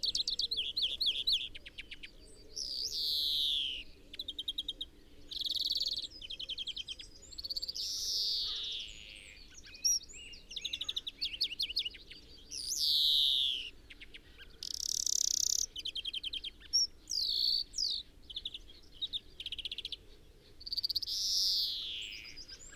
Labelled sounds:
European Greenfinch (Chloris chloris)